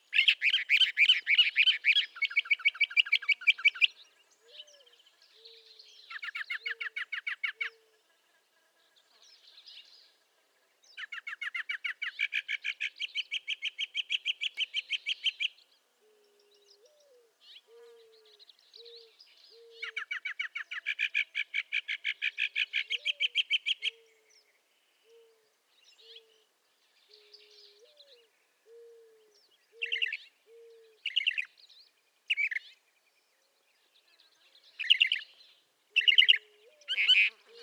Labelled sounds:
Northern Mockingbird (Mimus polyglottos)